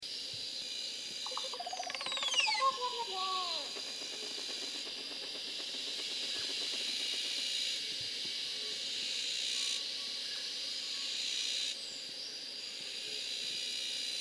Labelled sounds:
Crested Oropendola (Psarocolius decumanus)
- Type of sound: song
- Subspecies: maculosus
- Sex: male
- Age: adult
- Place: Refugio Volcanes, Samaipata, Florida, Santa Cruz Department, Bolivia
- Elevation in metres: 1000
- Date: 2021-11-24 05:35
- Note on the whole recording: not seen; different from recorded otherwise; in forest